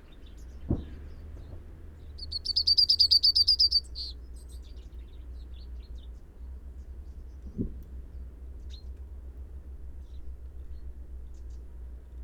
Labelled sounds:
Yellowhammer (Emberiza citrinella)
- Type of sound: song